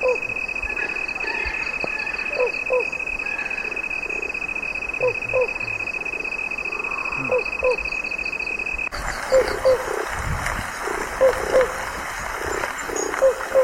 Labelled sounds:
Tanimbar Boobook (Ninox forbesi)